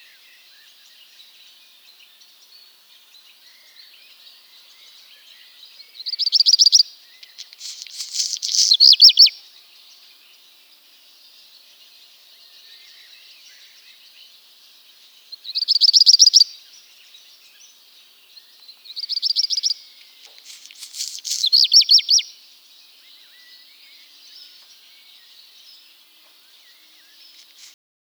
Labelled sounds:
Black Redstart (Phoenicurus ochruros)
- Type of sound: song